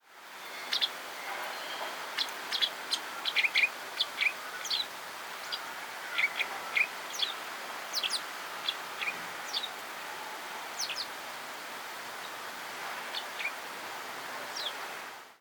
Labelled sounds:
White Wagtail (Motacilla alba)
- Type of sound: call, subsong
- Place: Genova, Città Metropolitana di Genova, Liguria, Italy
- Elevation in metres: 10
- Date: 2021-01-15 14:40
- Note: series of note from a Motacilla alba eating some cake crumbs on my terrace